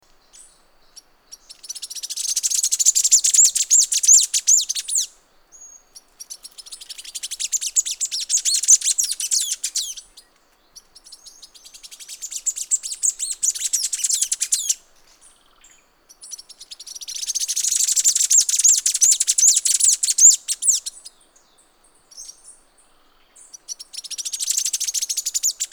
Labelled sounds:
Oleaginous Hemispingus (Sphenopsis frontalis)
- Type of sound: song
- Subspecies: frontalis
- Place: Bosque Shollet, Villa Rica-Oxapampa Road, Pasco, Peru
- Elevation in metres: 2100
- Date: 2011-09-28 08:00